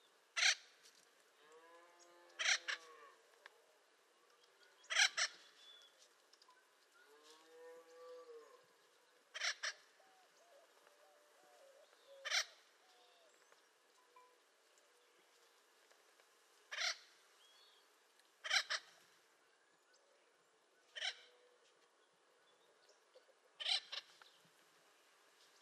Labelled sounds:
Acorn Woodpecker (Melanerpes formicivorus)
- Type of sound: call